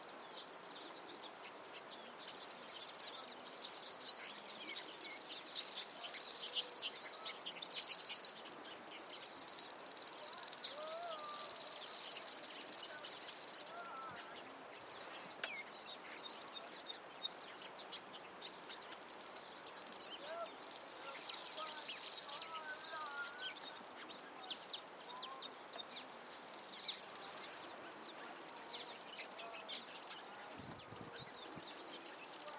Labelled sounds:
African Firefinch (Lagonosticta rubricata)
- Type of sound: call
- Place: Grahamstown, Western District, Eastern Cape, South Africa
- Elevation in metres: 440
- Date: 2017-05-14 09:00
- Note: Birds heard calling from long grass on the roadside